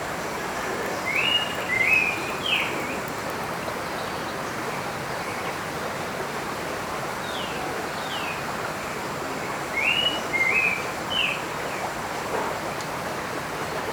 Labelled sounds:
Horsfield's Babbler (Malacocincla sepiaria)
- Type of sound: song